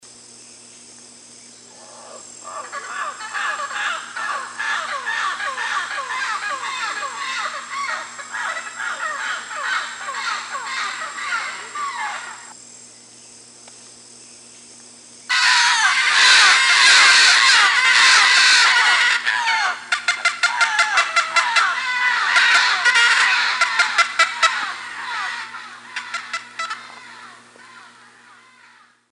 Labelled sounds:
Red-throated Caracara (Ibycter americanus)
- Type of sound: song
- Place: Alta Floresta, MT, Brazil
- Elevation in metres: 260
- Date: 1997-09-05 16:05
- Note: Terra firme forest. Several birds